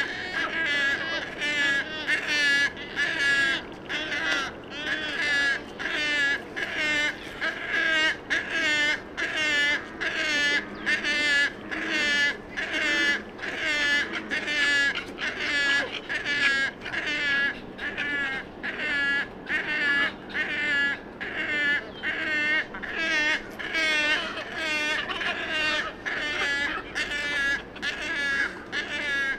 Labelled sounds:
Wood Stork (Mycteria americana)
- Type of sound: call